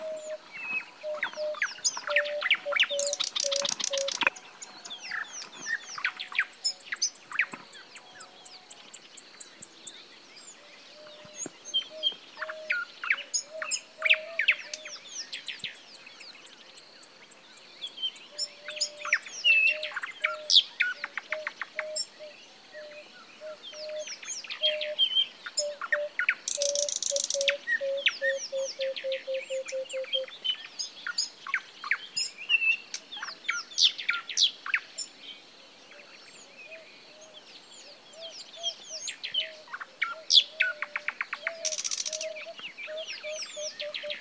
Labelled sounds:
Thrush Nightingale (Luscinia luscinia)
- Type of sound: song
- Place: Makhado (near Louis Trichardt), Far North, Limpopo, South Africa
- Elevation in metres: 850
- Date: 2017-02-05 08:00